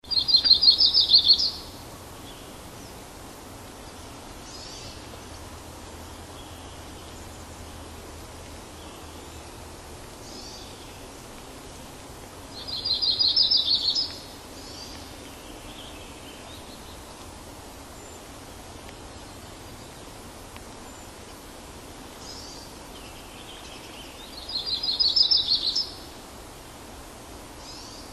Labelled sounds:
Audubon's Warbler (Setophaga auduboni)
- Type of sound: song
- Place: Mount Douglas Park, Victoria, British Columbia, Canada
- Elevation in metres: 110
- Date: 2011-04-09 08:30